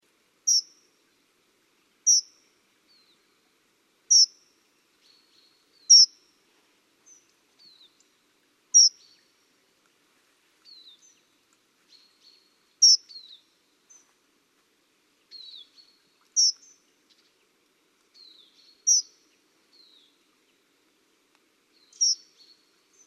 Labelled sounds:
Dunnock (Prunella modularis)
- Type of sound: call
- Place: Navàs, El Bages, Catalunya, Spain
- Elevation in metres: 550
- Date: 2021-12-12 10:00